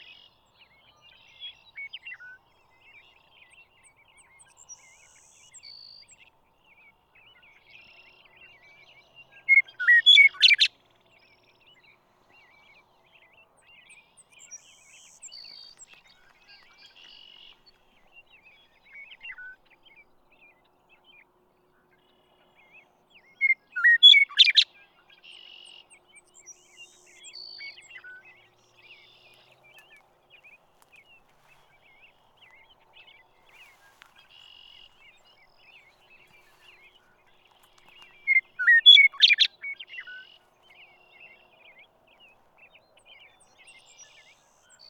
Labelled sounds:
Western Meadowlark (Sturnella neglecta)
- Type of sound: song